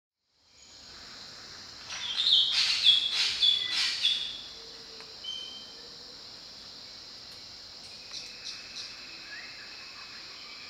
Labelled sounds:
Tooth-billed Bowerbird (Scenopoeetes dentirostris)
- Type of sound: imitation, song
- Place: Wooroonooran, Tablelands Regional, Queensland, Australia
- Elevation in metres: 700
- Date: 2020-01-15 09:00
- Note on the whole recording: Mostly mimicry of Spangled Drongo